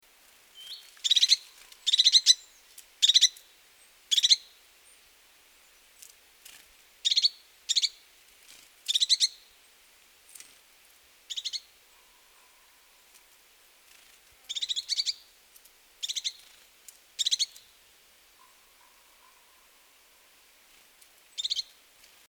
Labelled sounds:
European Crested Tit (Lophophanes cristatus)
- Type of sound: call
- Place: Kurjenrahka NP, Åbo, Southwest Finland, Finland
- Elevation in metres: 80
- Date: 2017-08-24